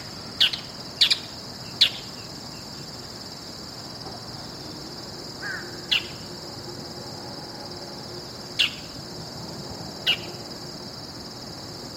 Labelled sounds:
Bull-headed Shrike (Lanius bucephalus)
- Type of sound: call
- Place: Pohang-si, Gyeongsangbuk-do, South Korea
- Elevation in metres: 50
- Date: 2014-09-14 09:00